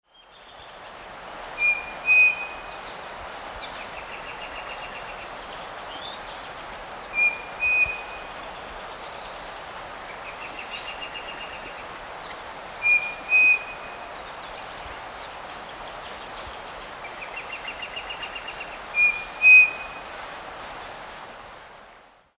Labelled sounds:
Striped Cuckoo (Tapera naevia)
- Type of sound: call
- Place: Esmeraldas: Playa de Oro, village and vicinity, Río Santiago, Ecuador
- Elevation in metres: 60
- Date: 1997-06-04